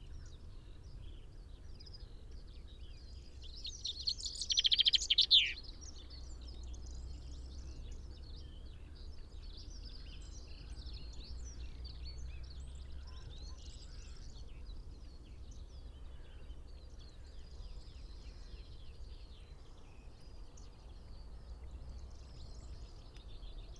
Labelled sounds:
Common Chaffinch (Fringilla coelebs)
- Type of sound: song